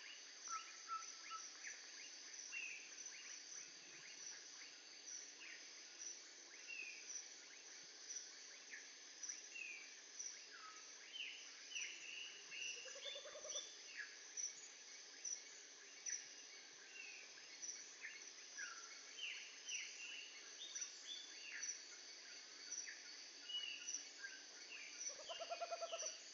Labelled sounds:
Tropical Screech Owl (Megascops choliba)
- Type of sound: song